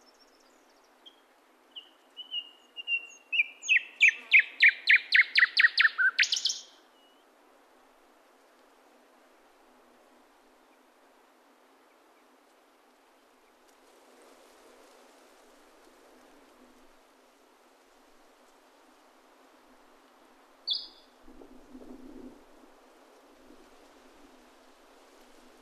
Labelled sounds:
Noisy Scrubbird (Atrichornis clamosus)
- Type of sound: Song